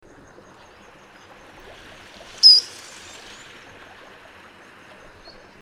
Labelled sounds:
Three-banded Plover (Charadrius tricollaris)
- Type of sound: call
- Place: Jemma Valley, Ethiopia
- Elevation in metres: 1500
- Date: 2014-12-20 11:00